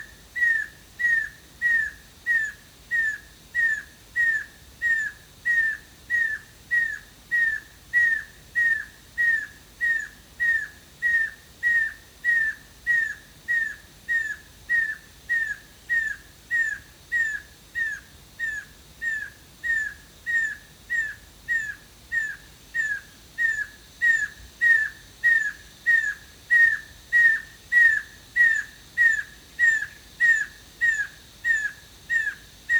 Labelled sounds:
Black-throated Wren-Babbler (Turdinus atrigularis)
- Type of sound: song